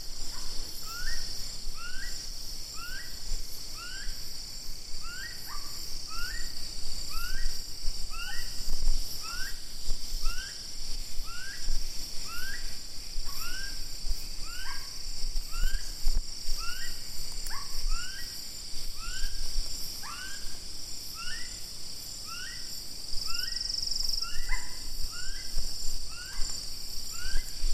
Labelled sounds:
Dusky Friarbird (Philemon fuscicapillus)
- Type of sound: call
- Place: East Morotai, Morotai Island, North Maluku, Indonesia
- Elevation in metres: 550
- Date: 2014-07-05 14:57